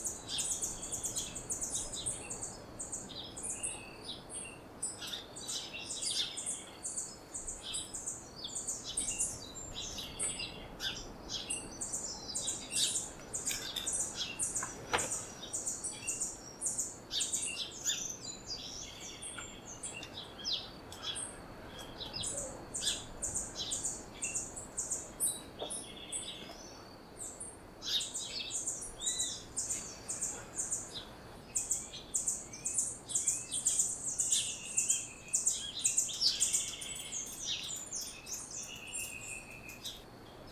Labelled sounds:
Glittering-throated Emerald (Chionomesa fimbriata)
- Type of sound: song